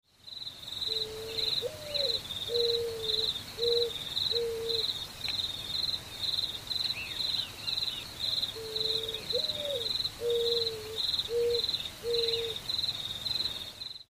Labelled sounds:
Mourning Dove (Zenaida macroura)
- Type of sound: Song
- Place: Davis Mountains SP, Jeff Davis Co., TX, United States
- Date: 2010-07-13